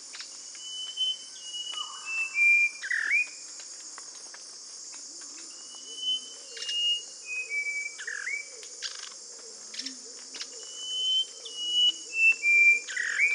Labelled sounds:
Rusty Mouse-warbler (Origma murina)
- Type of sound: song